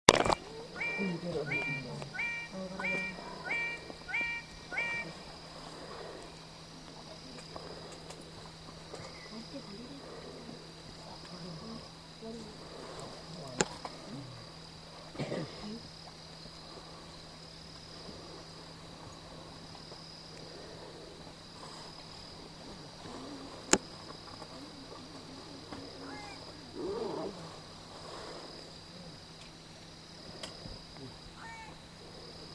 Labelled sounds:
Blue Bird-of-paradise (Paradisaea rudolphi)
- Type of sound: call, voices
- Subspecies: margaritae
- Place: below Warili Lodge, Southern Highlands, Papua New Guinea
- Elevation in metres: 1900
- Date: 2013-07-13 08:00